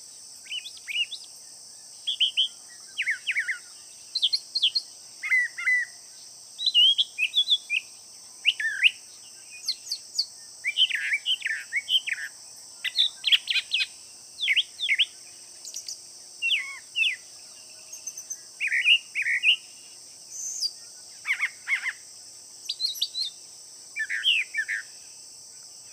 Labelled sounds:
Brown Thrasher (Toxostoma rufum)
- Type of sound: song